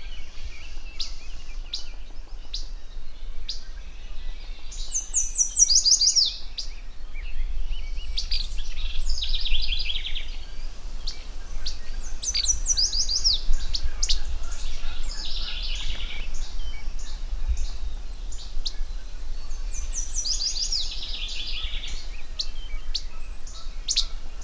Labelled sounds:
American Yellow Warbler (Setophaga aestiva)
- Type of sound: song